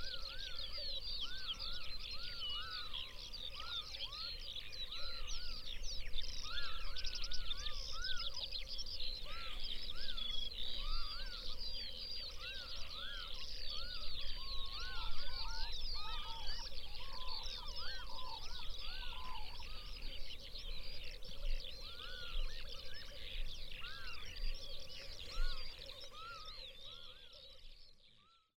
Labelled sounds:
Eurasian Skylark (Alauda arvensis)
- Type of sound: song